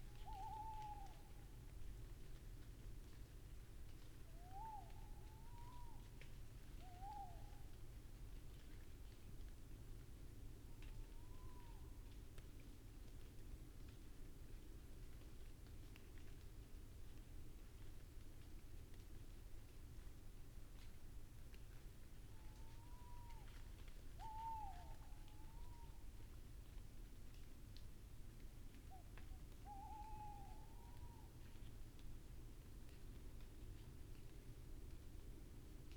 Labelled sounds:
Tawny Owl (Strix aluco)
- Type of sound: call